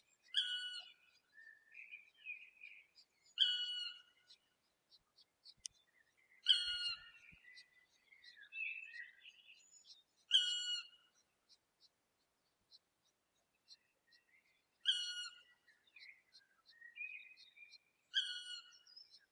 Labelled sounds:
Black Woodpecker (Dryocopus martius)